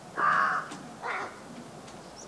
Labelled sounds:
Little Egret (Egretta garzetta)
- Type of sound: call, flight call
- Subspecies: garzetta
- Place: Knott End-on-Sea, Fylde, Lancashire, England, United Kingdom
- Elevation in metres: 0
- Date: 2017-11-02 07:24